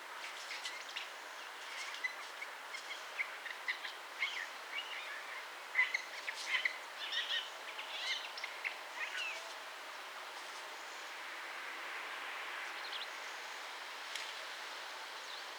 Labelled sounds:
Eurasian Jay (Garrulus glandarius)